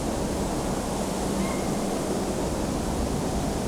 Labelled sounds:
Grey Heron (Ardea cinerea)
- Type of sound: nocturnal flight call
- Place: Cimetière du Père Lachaise, France
- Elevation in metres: 90
- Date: 2020-11-11 05:18